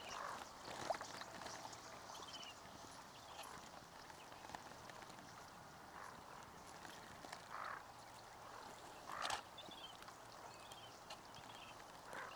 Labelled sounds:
Tufted Duck (Aythya fuligula)
- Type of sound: call